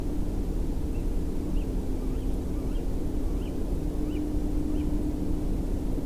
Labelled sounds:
Tawny Owl (Strix aluco)
- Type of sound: call
- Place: Krautsand, Leuchtturmweg (Mitte) (near Drochtersen), Niedersachsen, Germany
- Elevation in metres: 0
- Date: 2022-08-04 03:54